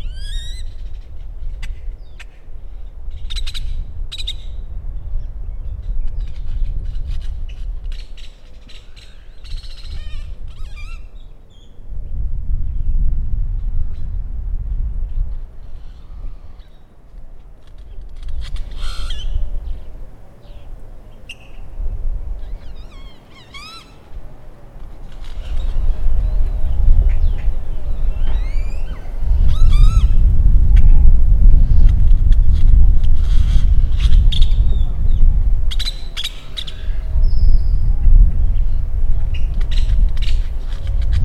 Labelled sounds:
Great-tailed Grackle (Quiscalus mexicanus)